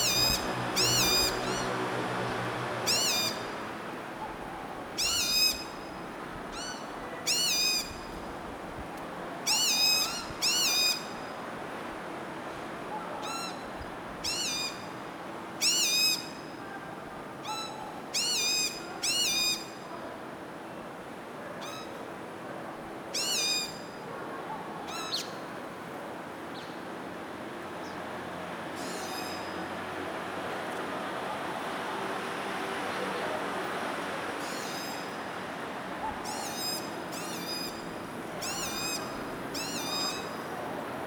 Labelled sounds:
Black Bulbul (Hypsipetes leucocephalus)
- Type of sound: alarm call